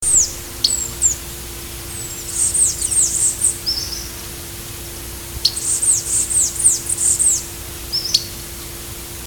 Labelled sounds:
Snowy-throated Kingbird (Tyrannus niveigularis)
- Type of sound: call
- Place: La Perla, 2km S La Concordia, Pichincha, Ecuador
- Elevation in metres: 400
- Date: 2000-09-07 16:30
- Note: listen for 'kip! kip!' behind the Bananaquit